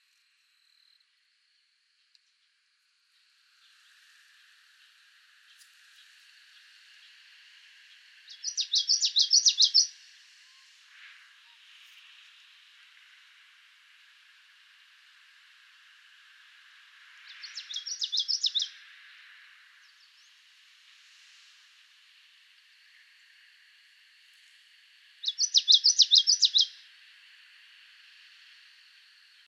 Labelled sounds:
Common Yellowthroat (Geothlypis trichas)